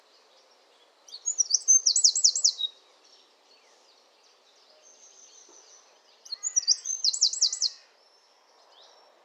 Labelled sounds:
Eurasian Wren (Troglodytes troglodytes)
- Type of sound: song
- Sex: male
- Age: adult
- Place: Arrondissement de Rennes (near Paimpont), Ille-et-Vilaine, Brittany, Station biologique de Paimpont (SBP) étang d'en-Haut, France
- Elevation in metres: 160
- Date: 2023-06-17 07:43